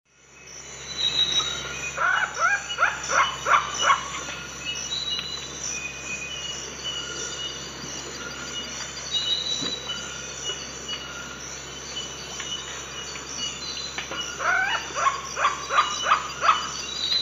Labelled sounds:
Chestnut Woodpecker (Celeus elegans)
- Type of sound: call
- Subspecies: citreopygius
- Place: Orellana: Right (s) bank Río Napo opposite 'La Selva Lodge' and 'Sacha Lodge', Ecuador
- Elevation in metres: 235